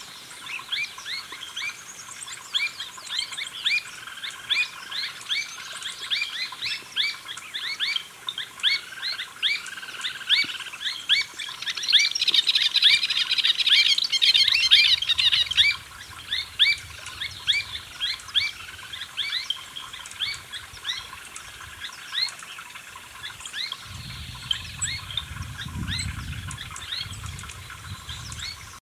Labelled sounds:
Azara's Spinetail (Synallaxis azarae)